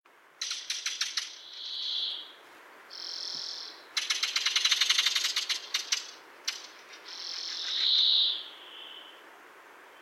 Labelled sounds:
Ring Ouzel (Turdus torquatus)
- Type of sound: alarm call
- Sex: female
- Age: adult
- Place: Lierne, Trøndelag, Norway
- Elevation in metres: 500
- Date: 2020-06-09 13:00